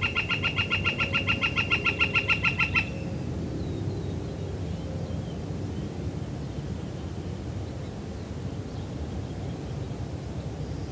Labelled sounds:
Northern Flicker (Colaptes auratus)
- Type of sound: call